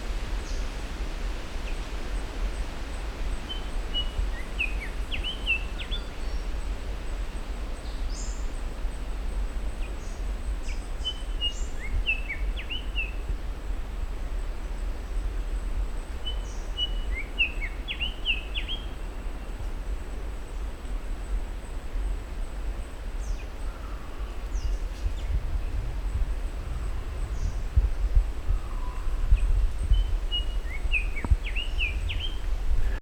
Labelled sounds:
Grey Whistler (Pachycephala simplex)
- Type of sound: song